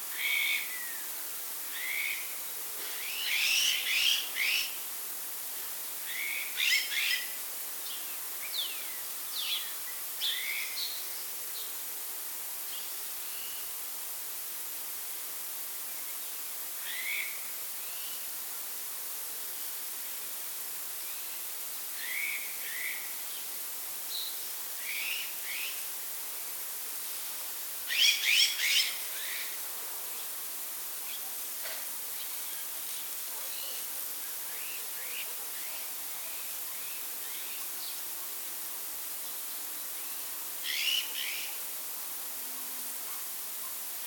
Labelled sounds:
Iberian Magpie (Cyanopica cooki)
- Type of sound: call